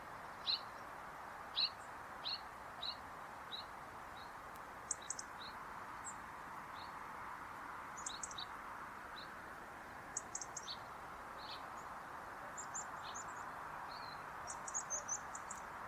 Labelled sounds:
Red-rumped Swallow (Cecropis daurica)
- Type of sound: flight call
- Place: Sítio de Cabanas, São Vicente, Braga, Braga, Portugal
- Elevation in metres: 150
- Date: 2023-10-20 10:35